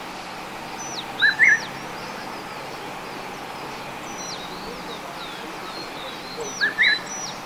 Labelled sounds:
Black-streaked Scimitar Babbler (Erythrogenys gravivox)
- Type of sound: call
- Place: Foping Nature Reserve, Qinling Mountains, Shaanxi, China
- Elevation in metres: 1600
- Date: 2015-05-27 10:00